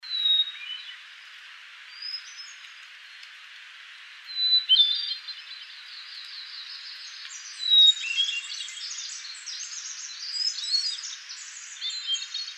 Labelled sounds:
Hermit Thrush (Catharus guttatus)
- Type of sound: song
- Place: Fish Creek, near Hyder, Alaska, United States
- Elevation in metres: 40
- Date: 2014-06-23 11:25
- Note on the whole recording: subspecies is probably nanum (nanus), of guttatum (guttatus) group (osgoodi of Phillips), per Gibson & Kessel 1997, but other sources restrict nanum to the outer islands, so I have listed no subspecies; recording improves toward the end after the bird moved away from the river